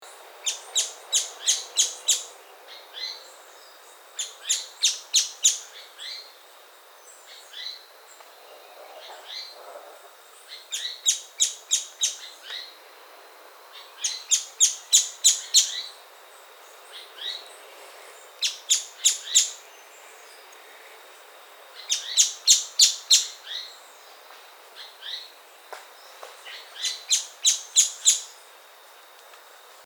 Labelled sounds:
Streak-capped Treehunter (Thripadectes virgaticeps)
- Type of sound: song
- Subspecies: sclateri
- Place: El 18, Valle del Cauca, Colombia
- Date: 2008-07-17 06:55